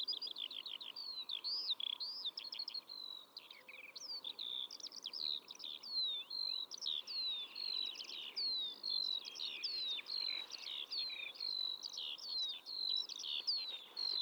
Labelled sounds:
Eurasian Skylark (Alauda arvensis)
- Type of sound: song